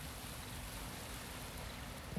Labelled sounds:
Greater Sand Plover (Charadrius leschenaultii)
- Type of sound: flight call
- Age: adult
- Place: Yeroskipou, Paphos, Cyprus
- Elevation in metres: 0
- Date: 2023-04-17 07:00
- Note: Two calls from bird flying over sea beside headland